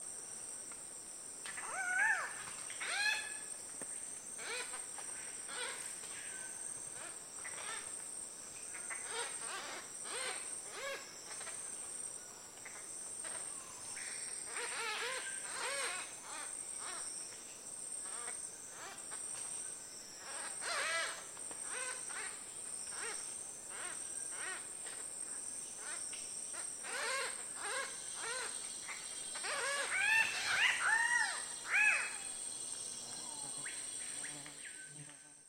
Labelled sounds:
Guianan Cock-of-the-rock (Rupicola rupicola)
- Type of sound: song
- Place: Roura, Cayenne, French Guiana
- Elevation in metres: 220
- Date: 2017-09-04 15:30
- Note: A few males singing and displaying at a lek. Females nearby